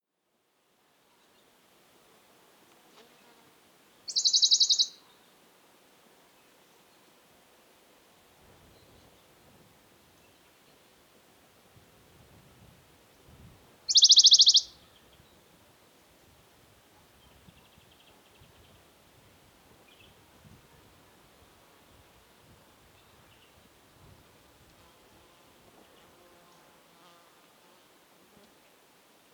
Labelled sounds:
Western Bonelli's Warbler (Phylloscopus bonelli)
- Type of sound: song
- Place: Hoya de Huesca/Plana de Uesca (near Agüero), Huesca, Aragón, Spain
- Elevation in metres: 650
- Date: 2021-04-18 13:00